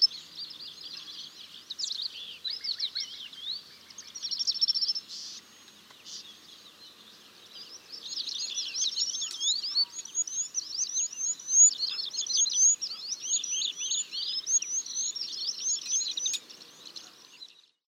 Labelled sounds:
Indian Bush Lark (Mirafra erythroptera)
- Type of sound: song